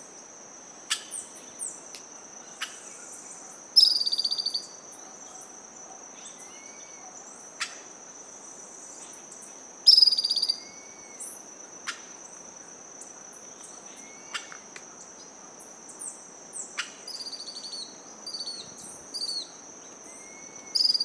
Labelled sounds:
Lemon-browed Flycatcher (Conopias cinchoneti)
- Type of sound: song